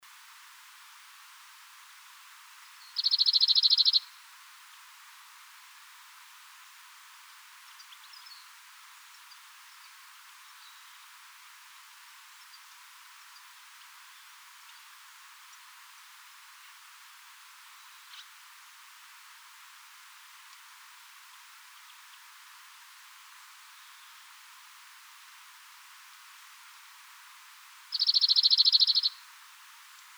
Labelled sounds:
Cirl Bunting (Emberiza cirlus)
- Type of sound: song
- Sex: male
- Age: adult
- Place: Ervedal, Avis, Portalegre, Portugal
- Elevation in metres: 200
- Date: 2019-10-02 18:00
- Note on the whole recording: Editing: High-pass filter, some amplification. Equipment: Olympus LS-12 digital recorder with Audio-Technica ATR 6550 shotgun